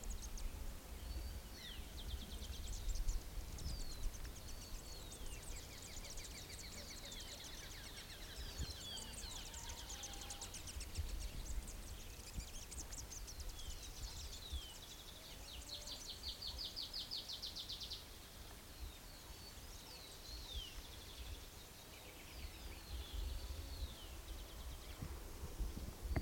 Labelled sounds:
Golden-bellied Starfrontlet (Coeligena bonapartei)
- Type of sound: song